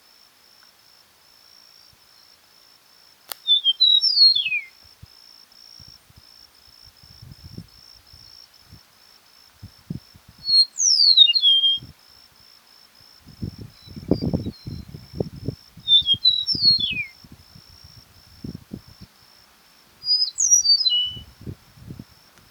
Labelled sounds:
Eastern Meadowlark (Sturnella magna)
- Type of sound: song